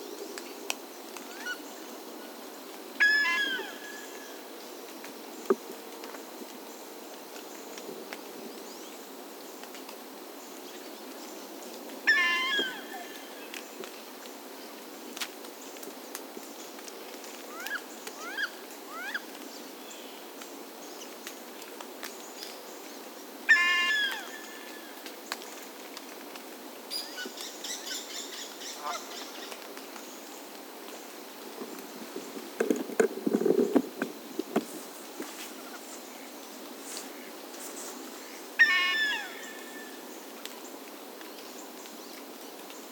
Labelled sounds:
Wood Duck (Aix sponsa)